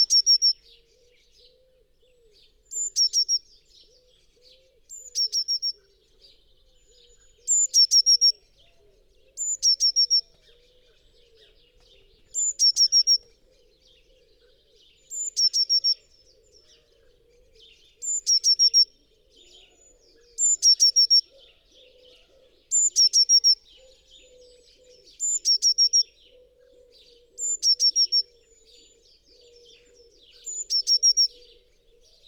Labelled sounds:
Eurasian Blue Tit (Cyanistes caeruleus)
- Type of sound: call